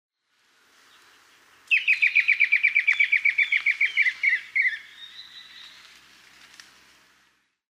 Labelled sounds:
Straight-billed Woodcreeper (Dendroplex picus)